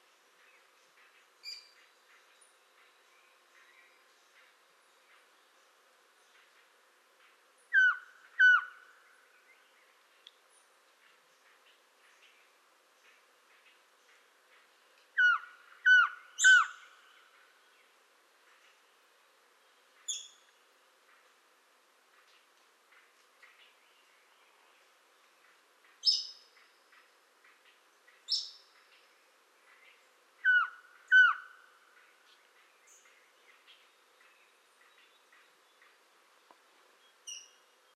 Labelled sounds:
Collared Trogon (Trogon collaris)
- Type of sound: song